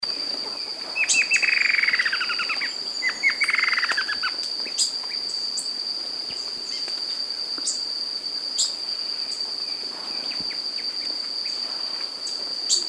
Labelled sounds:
Rufous-margined Antwren (Herpsilochmus rufimarginatus)
- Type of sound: song
- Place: Ibicoara, Bahia, Brazil
- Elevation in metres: 1100
- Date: 1998-03-01 09:19